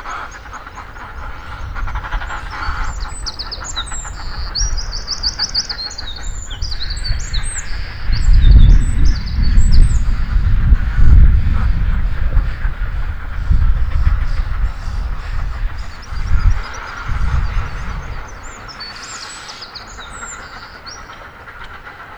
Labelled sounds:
Eurasian Wren (Troglodytes troglodytes)
- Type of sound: song